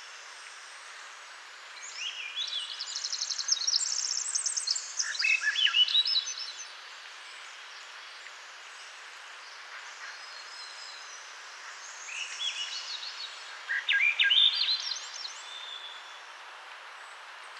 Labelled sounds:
Swainson's Thrush (Catharus ustulatus)